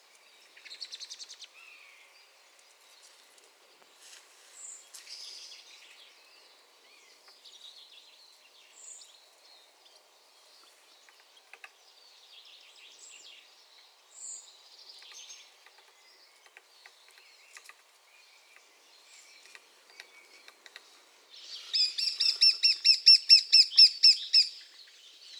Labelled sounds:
Lesser Spotted Woodpecker (Dryobates minor)